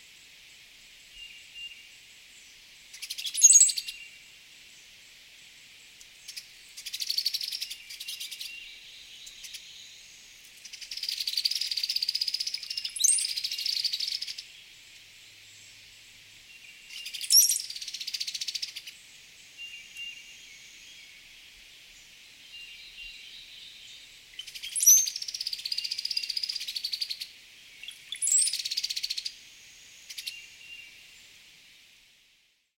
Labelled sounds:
Brown-headed Cowbird (Molothrus ater)
- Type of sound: song